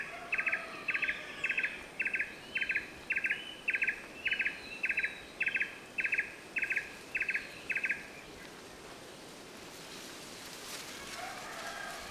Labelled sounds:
Yellow-eared Barbet (Psilopogon australis)
- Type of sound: song
- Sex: male
- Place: Kondang merak, South Malang, East Java, Indonesia
- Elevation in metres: 1
- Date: 2017-09-10 08:40
- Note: Lowland, coastal, degraded forest, by a resort